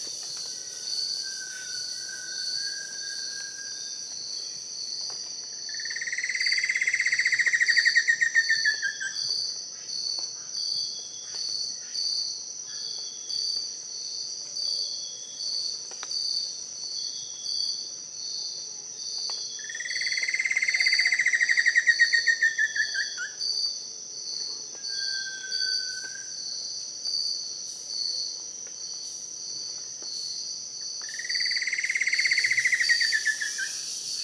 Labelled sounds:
Buff-throated Woodcreeper (Xiphorhynchus guttatus)
- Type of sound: song
- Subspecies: guttatus
- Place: RPPN Estação Veracel, Santa Cruz Cabrália, State of Bahia, Brazil
- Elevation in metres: 90
- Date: 2023-09-19 05:29